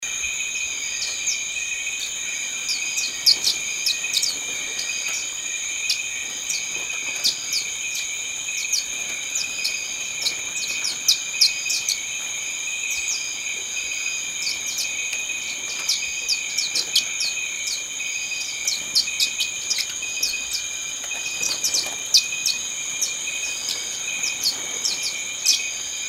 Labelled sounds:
Forest Swallow (Petrochelidon fuliginosa)
- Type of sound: call
- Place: Korup National Park, Cameroon
- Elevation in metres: 100
- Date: 2012-03-29
- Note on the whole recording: Several birds coming in to roost where they would all huddle in an abandoned Picathartes nest, you can also hear them flapping about as they jockeyed for position